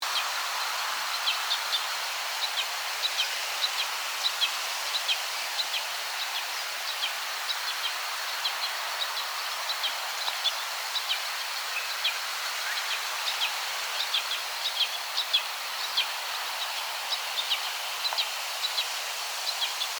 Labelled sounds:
Red Crossbill (Loxia curvirostra)
- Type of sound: call
- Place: Corn Creek Field Station, Desert NWR, NV, United States
- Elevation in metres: 900
- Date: 2018-06-05 08:00